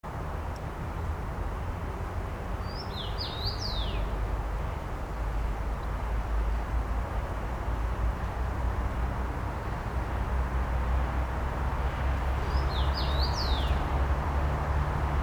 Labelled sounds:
Common Rosefinch (Carpodacus erythrinus)
- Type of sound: song
- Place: Botanicheskiy sad (near Cheboksary), Gorod Cheboksary, Chuvashia Republic, Russian Federation
- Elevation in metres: 180
- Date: 2019-06-26 09:00